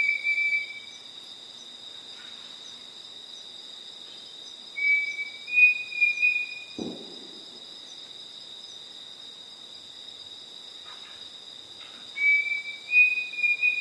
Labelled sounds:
Pavonine Cuckoo (Dromococcyx pavoninus)
- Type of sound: song